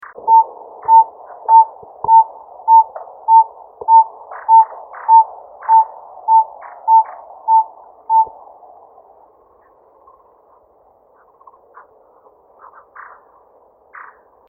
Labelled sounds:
Sokoke Scops Owl (Otus ireneae)
- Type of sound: song
- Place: Arabuko-Sokoke Forest, Kenya
- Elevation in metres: 60
- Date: 2009-07-02